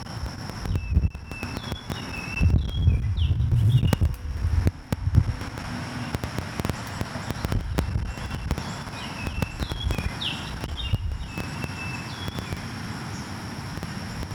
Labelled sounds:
Baltimore Oriole (Icterus galbula)
- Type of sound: call, song
- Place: 10 (near Bossier City), Bossier Parish, Louisiana, United States
- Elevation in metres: 50
- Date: 2015-05-25 06:56